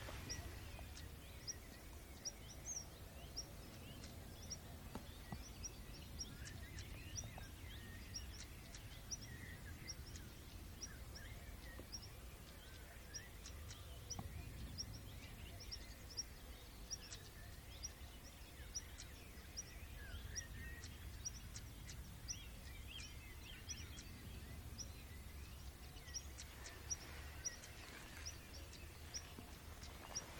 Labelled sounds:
European Stonechat (Saxicola rubicola)
- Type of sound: alarm call, call
- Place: Region Hannover (near Uetze), Niedersachsen, Germany
- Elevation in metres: 50
- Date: 2021-05-17 20:05
- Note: Tascam DR-05X - recording not modified. At the edge of a canola field (Rapsfeld)